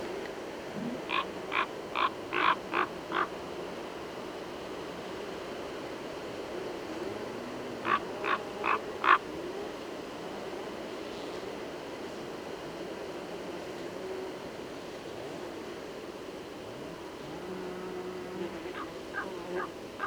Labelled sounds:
Northern Raven (Corvus corax)
- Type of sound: call, flight call
- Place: Prémanon, Jura, Bourgogne Franche-Comté, France
- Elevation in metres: 1200
- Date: 2018-06-27 06:30